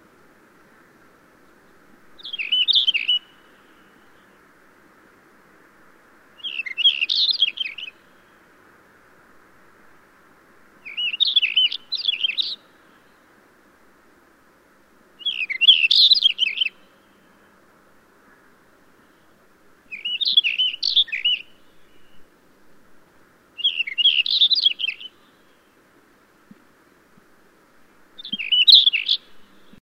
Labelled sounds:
Hume's Wheatear (Oenanthe albonigra)
- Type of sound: song